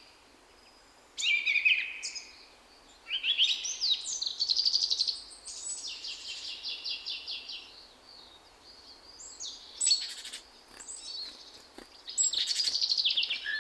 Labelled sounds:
Song Thrush (Turdus philomelos)
- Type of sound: song